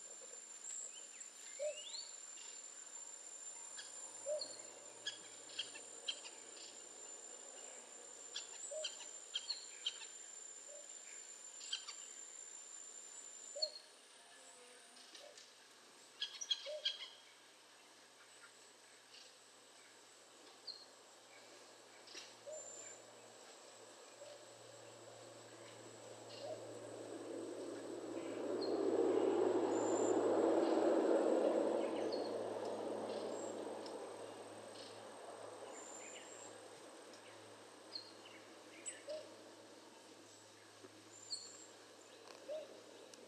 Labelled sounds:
Russet-crowned Motmot (Momotus mexicanus)
- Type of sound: call